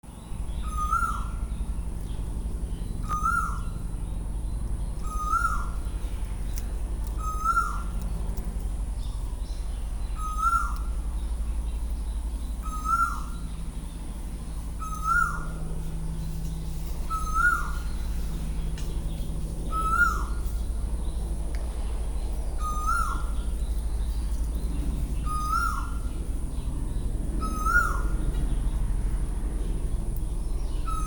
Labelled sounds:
Asian Koel (Eudynamys scolopaceus)
- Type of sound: song
- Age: adult
- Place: Taiwan, Taoyuan City
- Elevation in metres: 240
- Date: 2021-05-14 10:37